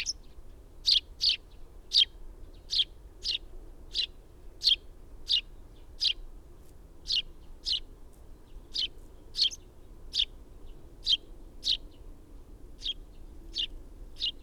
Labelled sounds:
Eurasian Tree Sparrow (Passer montanus)
- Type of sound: call